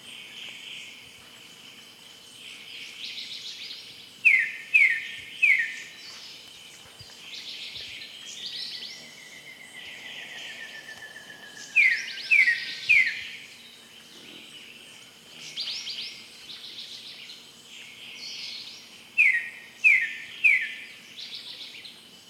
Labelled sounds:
Red-crowned Ant Tanager (Habia rubica)
- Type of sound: song